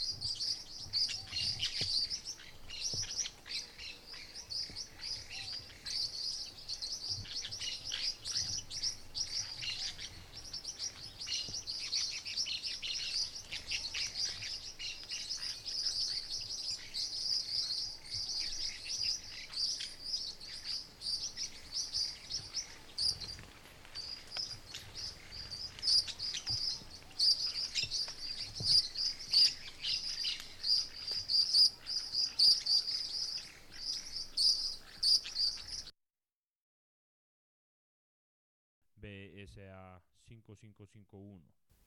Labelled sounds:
Dusky-billed Parrotlet (Forpus modestus)